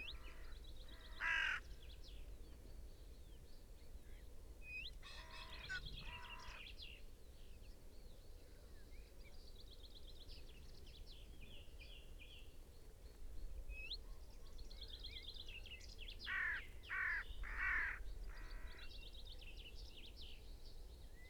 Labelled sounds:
Willow Warbler (Phylloscopus trochilus)